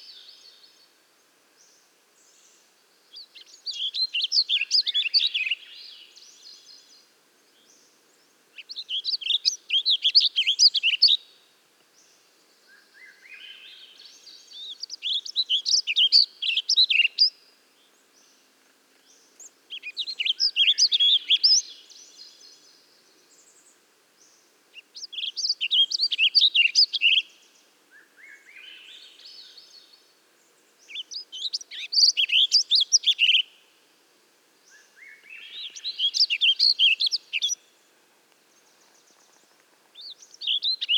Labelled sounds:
Warbling Vireo (Vireo gilvus)
- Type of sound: song